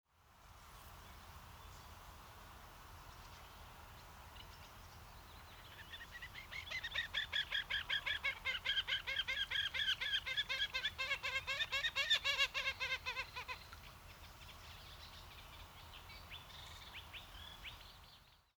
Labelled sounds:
Horned Grebe (Podiceps auritus)
- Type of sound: call, duet
- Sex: female, male
- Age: adult
- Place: Nyköping Municipality, Södermanlands län, Sweden
- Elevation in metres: 20
- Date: 2022-06-11